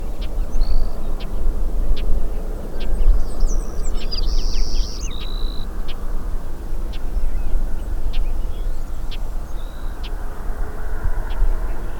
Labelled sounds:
Bobolink (Dolichonyx oryzivorus)
- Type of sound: call
- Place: Michigan, St. Clair County, United States
- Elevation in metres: 250
- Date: 2008-05-29